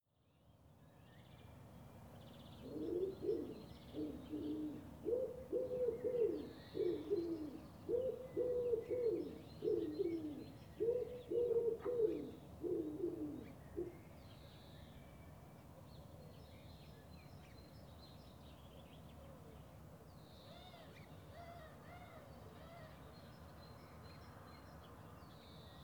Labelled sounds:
Common Wood Pigeon (Columba palumbus)
- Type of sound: call, song
- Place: Hochdorf / Enz, Baden-Württemberg, Germany
- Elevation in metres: 360
- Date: 2022-03-20 07:35